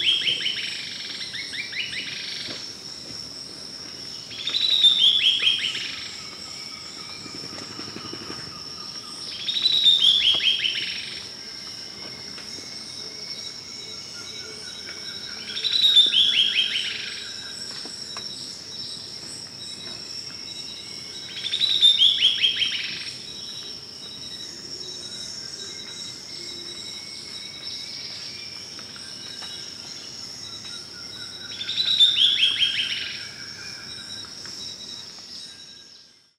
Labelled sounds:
Black-tailed Leaftosser (Sclerurus caudacutus)